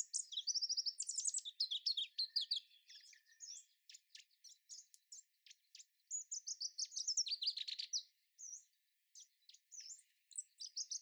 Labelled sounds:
Pallas's Leaf Warbler (Phylloscopus proregulus)
- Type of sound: song